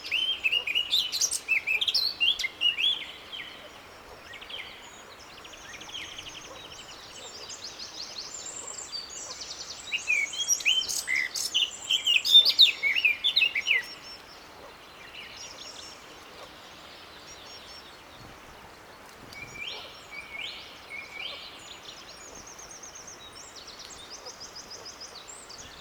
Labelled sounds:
Eurasian Blackcap (Sylvia atricapilla)
- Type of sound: song